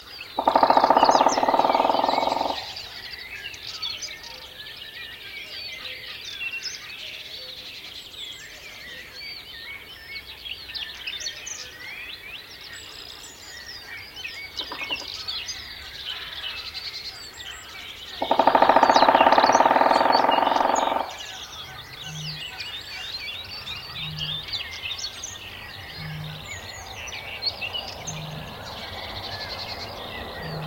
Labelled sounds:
White-backed Woodpecker (Dendrocopos leucotos)
- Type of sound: drumming
- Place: Estonia (Kloostri bridge), Estonia
- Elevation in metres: 0
- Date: 2011-05-25 07:00